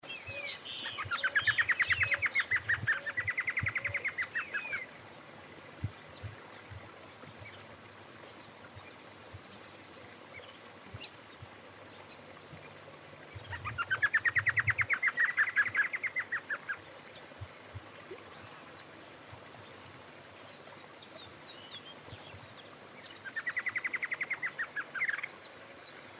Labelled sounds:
Large-billed Antwren (Herpsilochmus longirostris)
- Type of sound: duet, song
- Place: Patrocínio, Minas Gerais State, Brazil
- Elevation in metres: 950
- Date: 2022-04-02 08:00